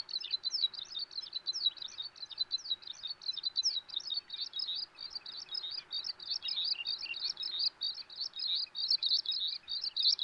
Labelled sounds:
Oriental Skylark (Alauda gulgula)
- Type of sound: song